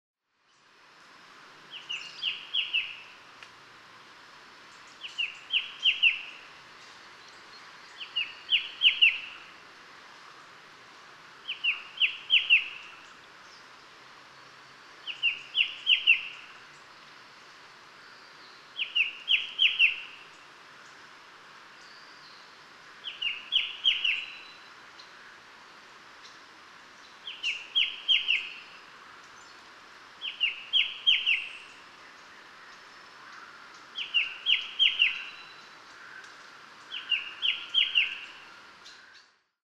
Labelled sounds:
Blyth's Shrike-babbler (Pteruthius aeralatus)
- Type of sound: song
- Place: Mount Kinabalu lower slopes, Mempening trail, Sabah, Borneo, Malaysia
- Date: 2017-02-03 10:00